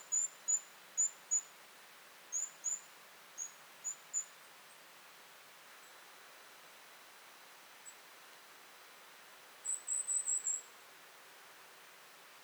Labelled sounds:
Goldcrest (Regulus regulus)
- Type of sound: call